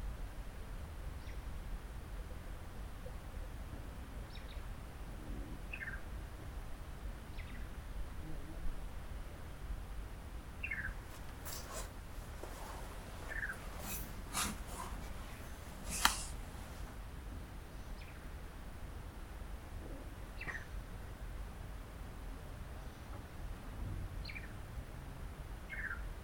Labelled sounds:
Rwenzori Turaco (Gallirex johnstoni)
- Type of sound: call
- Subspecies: johnstoni
- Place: Rwenzori Mountains, Western Region, Uganda
- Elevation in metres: 3150
- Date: 2023-06-27 13:00